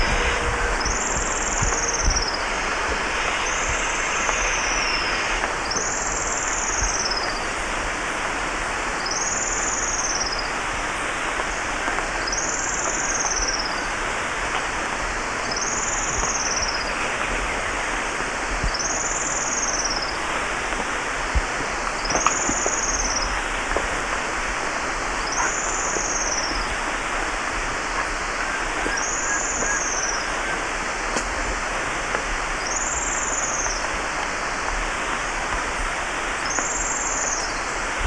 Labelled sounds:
Brown-bellied Stipplethroat (Epinecrophylla gutturalis)
- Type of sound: song
- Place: La Escalera, Sierra de Lema, Bolívar, Venezuela
- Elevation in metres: 1300
- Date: 1994-07-10